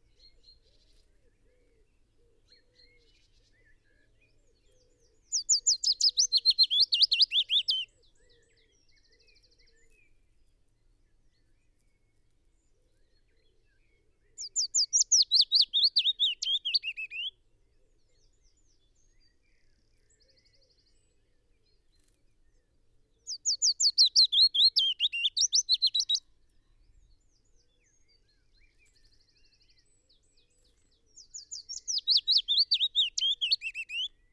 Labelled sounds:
Willow Warbler (Phylloscopus trochilus)
- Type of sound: song